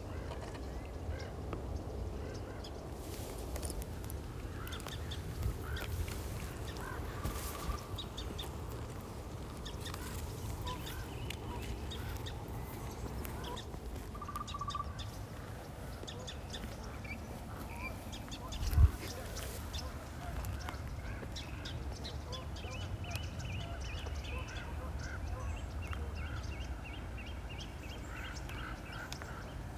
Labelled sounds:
Winter Wren (Troglodytes hiemalis)
- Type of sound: call